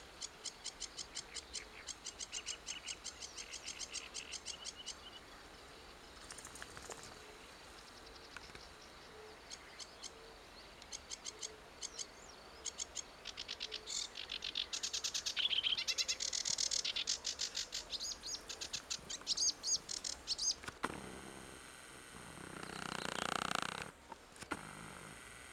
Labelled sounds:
Sedge Warbler (Acrocephalus schoenobaenus)
- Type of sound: song